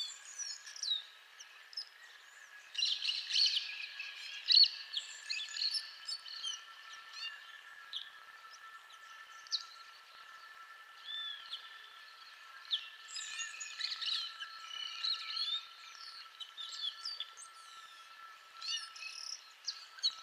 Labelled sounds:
Greyish Baywing (Agelaioides badius)